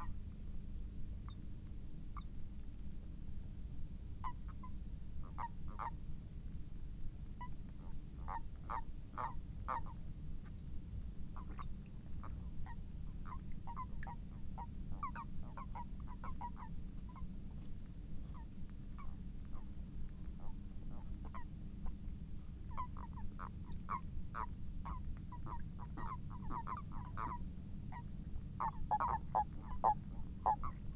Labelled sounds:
Common Toad (Bufo bufo)
- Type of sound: advertisement call